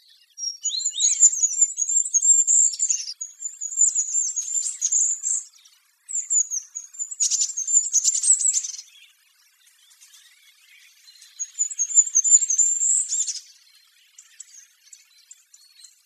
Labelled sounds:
Goldcrest (Regulus regulus)
- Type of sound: song